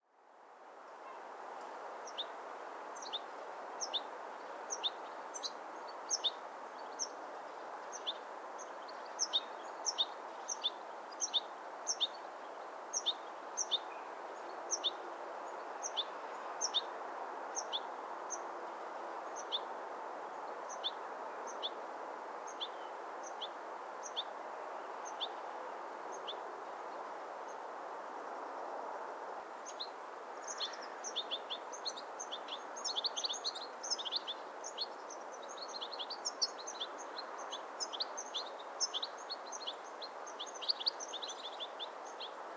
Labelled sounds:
European Goldfinch (Carduelis carduelis)
- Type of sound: call
- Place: Tartu, Tartu City, Tartu maakond, Estonia
- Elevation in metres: 70
- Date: 2023-08-01 07:00